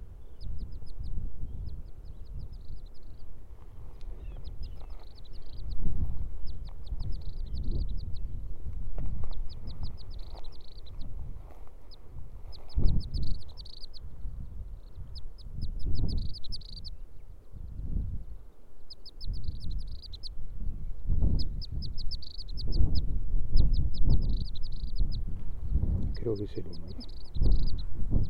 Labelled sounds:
Buff-winged Cinclodes (Cinclodes fuscus)
- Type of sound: song